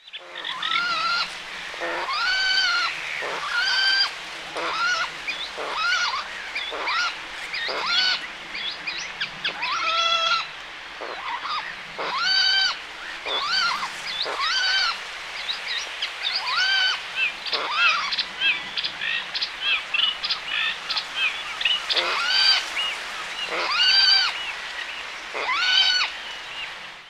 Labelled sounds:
Water Rail (Rallus aquaticus)
- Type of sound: call
- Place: Maldon District (near Tolleshunt D'Arcy), Essex, England, United Kingdom
- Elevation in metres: 10
- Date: 2014-06-23 07:00
- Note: Loud squealing call from reedbed